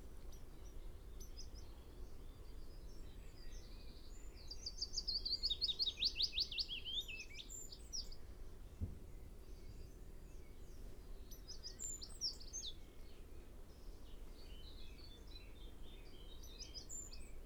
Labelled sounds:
Willow Warbler (Phylloscopus trochilus)
- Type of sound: song